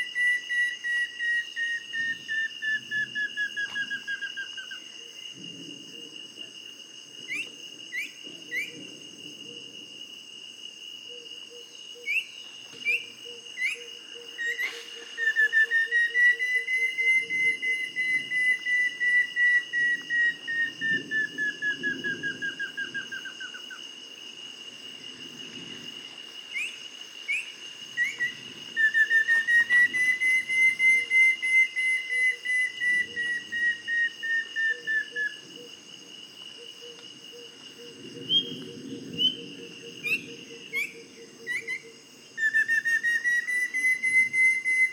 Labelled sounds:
Chocolate-backed Kingfisher (Halcyon badia)
- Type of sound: song